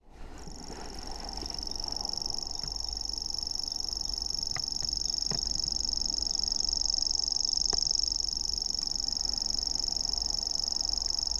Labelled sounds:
Common Grasshopper Warbler (Locustella naevia)
- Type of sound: song
- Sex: male
- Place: Cahore, County Wexford, Ireland
- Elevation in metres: 0
- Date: 2022-05-06 22:28
- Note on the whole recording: Almost continuous crystallised song from a presumed male bird on territory in a dune system